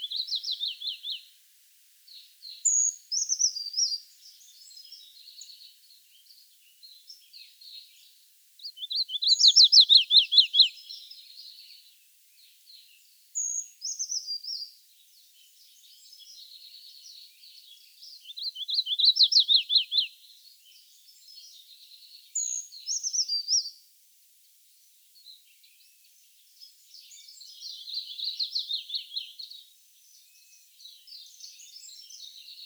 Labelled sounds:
Brown Creeper (Certhia americana)
- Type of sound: song